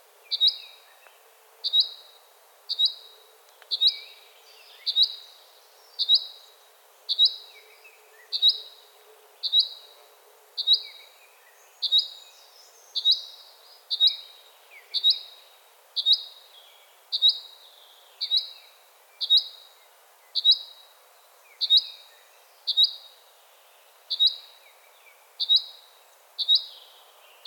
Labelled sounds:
Common Chaffinch (Fringilla coelebs)
- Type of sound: call